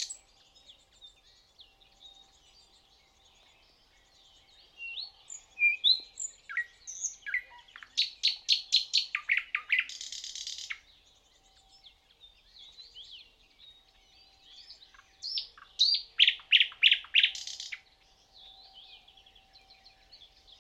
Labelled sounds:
Thrush Nightingale (Luscinia luscinia)
- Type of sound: song